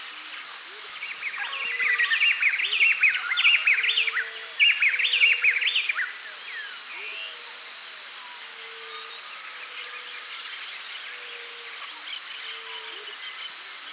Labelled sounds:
Buff-breasted Wren (Cantorchilus leucotis)
- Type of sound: duet
- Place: Rio Araguaia, Santana do Araguaia, Pará, Brazil
- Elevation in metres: 170
- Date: 1999-09-17 6:38
- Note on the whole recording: DCB 274-4r